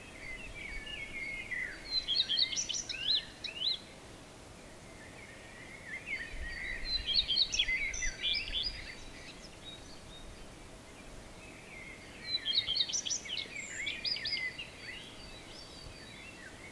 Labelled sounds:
Common Redstart (Phoenicurus phoenicurus)
- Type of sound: song